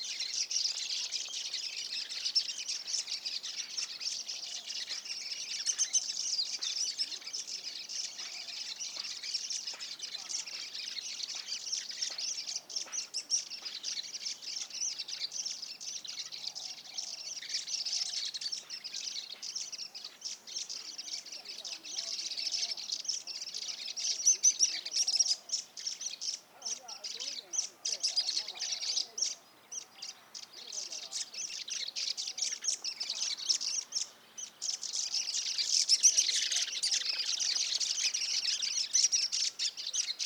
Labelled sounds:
Grey-breasted Prinia (Prinia hodgsonii)